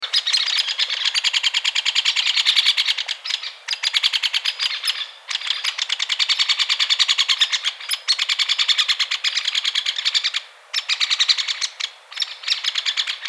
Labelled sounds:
Hairy Woodpecker (Leuconotopicus villosus)
- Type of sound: call
- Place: Jackson County, Colorado, United States
- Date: 2007-06-26 09:20